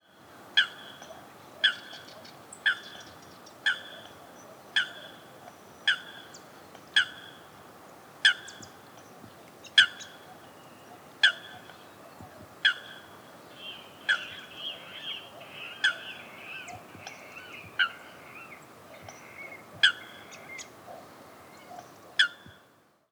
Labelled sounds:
Eurasian Coot (Fulica atra)
- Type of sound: call
- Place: Luz de Tavira, Tavira, Faro, Portugal
- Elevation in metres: 0
- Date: 2023-01-05 17:35